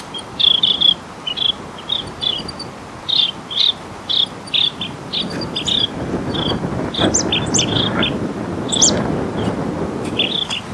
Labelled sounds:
Baird's Sandpiper (Calidris bairdii)
- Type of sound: flight call
- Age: adult
- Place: Mostardas, Rio Grande do Sul, Brazil
- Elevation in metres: 10
- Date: 2021-11-09 18:02